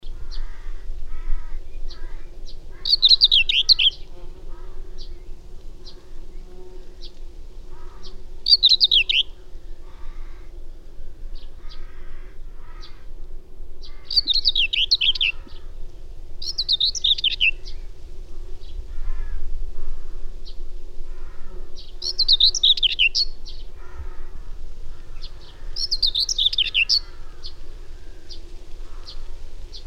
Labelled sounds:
Common Whitethroat (Curruca communis)
- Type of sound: song, fouraging-song
- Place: Tørring Mark, Ry, Skanderborg Municipality, Central Denmark Region, Denmark
- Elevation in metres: 90
- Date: 2008-06-08 10:00